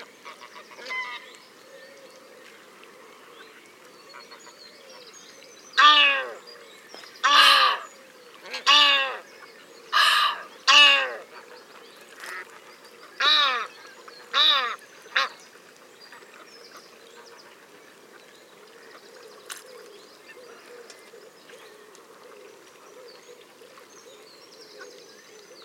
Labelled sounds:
Egyptian Goose (Alopochen aegyptiaca)
- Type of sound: call